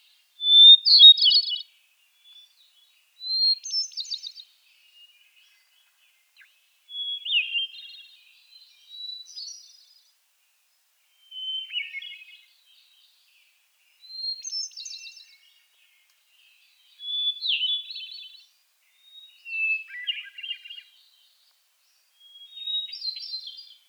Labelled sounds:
Hermit Thrush (Catharus guttatus)